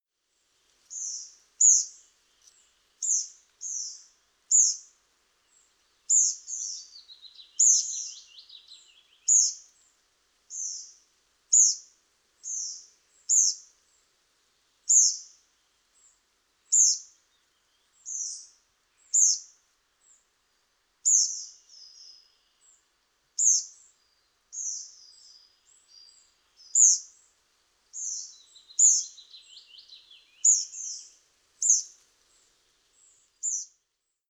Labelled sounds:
Tree Pipit (Anthus trivialis)
- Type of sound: begging call
- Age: juvenile
- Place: Norra Långsbo, Delsbo, Hälsingland, Sweden
- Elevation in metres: 50
- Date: 2021-07-07 12:52
- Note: Recorded: General observations: Younger pine trees grow densely. Two birds are calling from the ground. Clear skies. Temperature: 24°C/75.2°F. Southerly wind, light breeze. Recording remarks: This recorded juvenile begging call is similar to the ordinary flight call of the species. Compare e.g. with XC591097. Birds were not seen but are identified as juveniles since they were calling from the ground and later on an adult tree pipit appeared with food in its beak calling, seemingly communicating with the birds on the ground, an event captured in this recording: XC661801 Other distinguishable species: Sound classification and rendering: Svensson, Mullarney and Zetterström, 2009, Collins Bird Guide, Second Edition, HarperCollinsPublishers Recording equipment: Dodotronic Hi-sound Stereo AOL Parabolic Microphone, Sony PCM-A10 Recorder